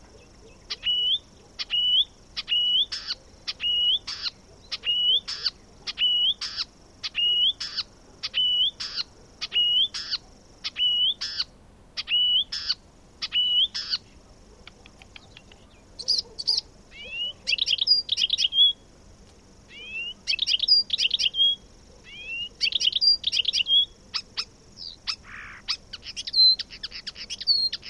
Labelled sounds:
Blyth's Reed Warbler (Acrocephalus dumetorum)
- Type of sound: song